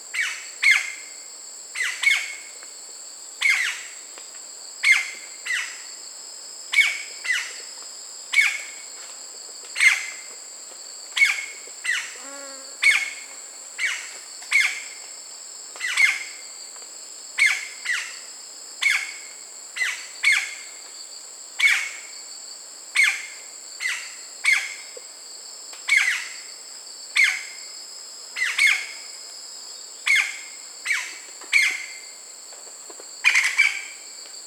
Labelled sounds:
White-bellied Woodpecker (Dryocopus javensis)
- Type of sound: call